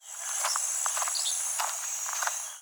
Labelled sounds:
Yellow-bellied Flycatcher (Empidonax flaviventris)
- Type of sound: call
- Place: Bahía Drake, Puntarenas, Costa Rica
- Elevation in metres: 40
- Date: 2020-01-24 07:30